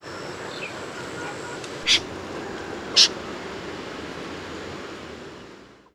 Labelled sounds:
Pin-tailed Snipe (Gallinago stenura)
- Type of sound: call
- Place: Da Lat Botanical garden, Lam Dong, Vietnam
- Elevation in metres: 1500
- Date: 2013-01-06 13:16
- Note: call from flushed bird